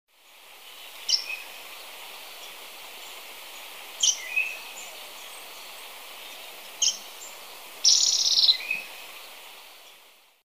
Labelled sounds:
Marble-faced Bristle Tyrant (Pogonotriccus ophthalmicus)
- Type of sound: call, song
- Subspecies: ophthalmicus
- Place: Pichincha: Mindo area, Ecuador
- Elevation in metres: 1600